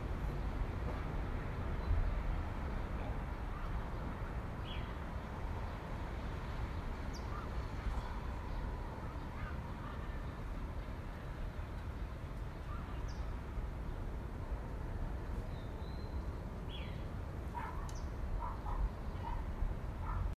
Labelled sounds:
Chilean Elaenia (Elaenia chilensis)